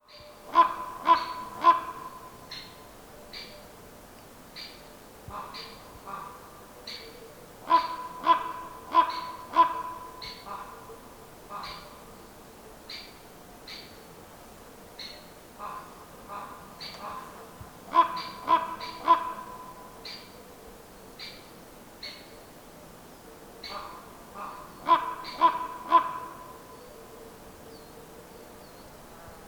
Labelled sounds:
Northern Raven (Corvus corax)
- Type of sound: call
- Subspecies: hispanus
- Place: Sendero Schmid, Segovia, Castilla y León, Spain
- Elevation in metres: 1800
- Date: 2017-07-14 21:25